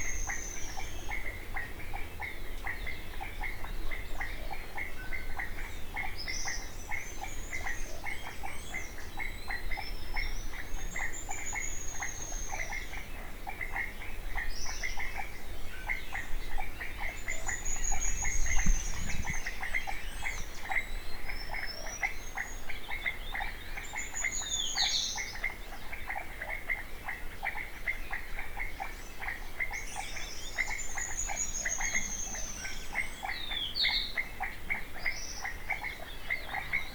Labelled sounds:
Ash-browed Spinetail (Cranioleuca curtata)
- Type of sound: song